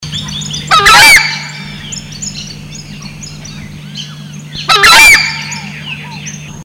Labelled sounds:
Southern Screamer (Chauna torquata)
- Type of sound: song
- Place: Region of Mutum River, Barão de Melgaço, MT, Brazil
- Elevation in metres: 135
- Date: 2006-05-04